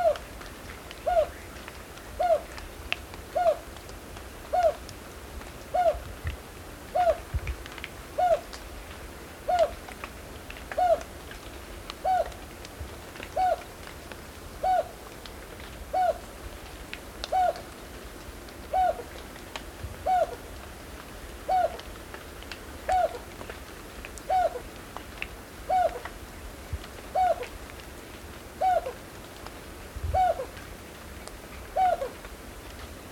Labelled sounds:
Jocotoco Antpitta (Grallaria ridgelyi)